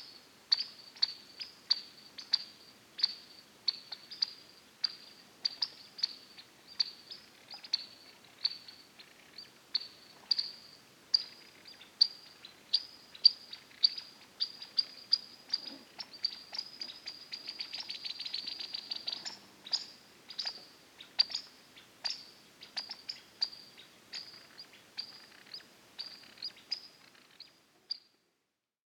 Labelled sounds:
Black-fronted Dotterel (Elseyornis melanops)
- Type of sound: call